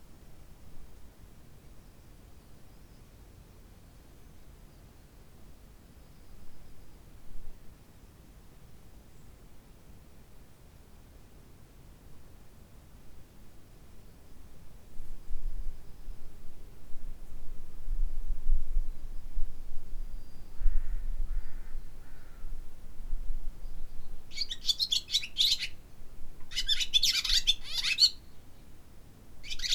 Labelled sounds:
Barn Swallow (Hirundo rustica)
- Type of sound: call